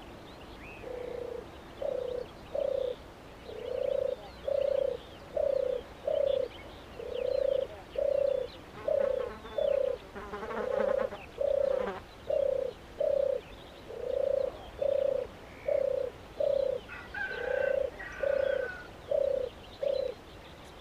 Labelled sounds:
European Turtle Dove (Streptopelia turtur)
- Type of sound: song